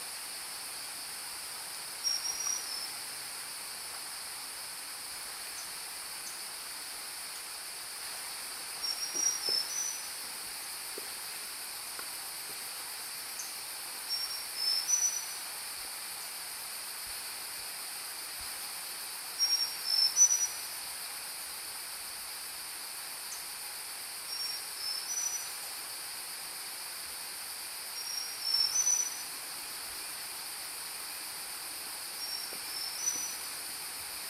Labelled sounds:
Pygmy Flycatcher (Ficedula hodgsoni)
- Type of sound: song
- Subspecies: sondaica
- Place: Mount Kinabalu, Silau Silau Trail, Sabah, Borneo, Malaysia
- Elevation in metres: 1600
- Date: 2018-03-01 15:00